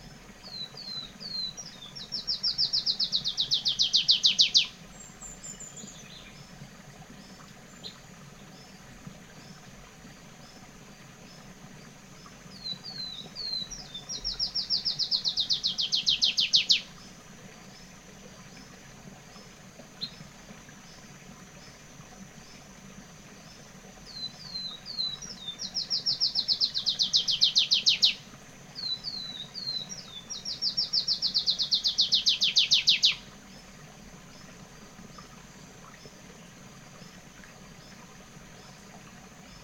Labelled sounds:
Buff-rumped Warbler (Myiothlypis fulvicauda)